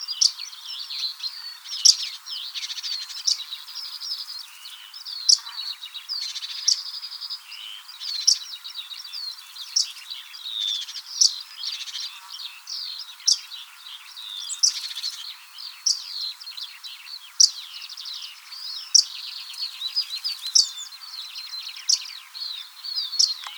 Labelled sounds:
Corn Bunting (Emberiza calandra)
- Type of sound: alarm call
- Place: Pasenow, Mecklenburg-Strelitz., Germany
- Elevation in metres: 60
- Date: 2011-07-12 11:00